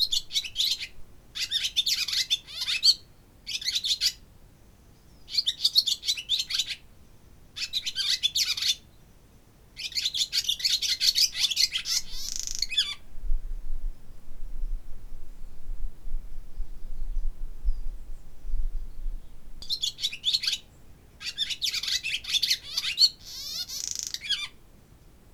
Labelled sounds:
Barn Swallow (Hirundo rustica)
- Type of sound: call